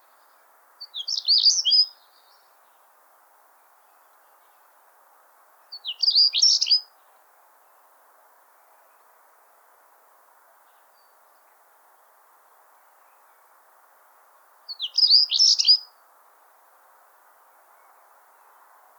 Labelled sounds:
European Stonechat (Saxicola rubicola)